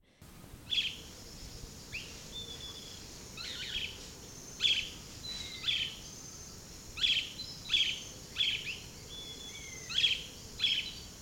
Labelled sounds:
Boat-billed Flycatcher (Megarynchus pitangua)